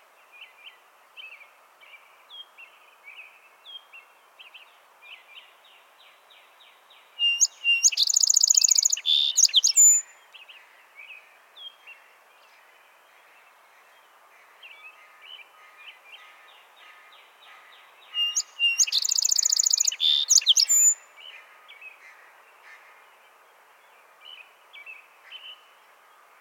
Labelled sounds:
Song Sparrow (Melospiza melodia)
- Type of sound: song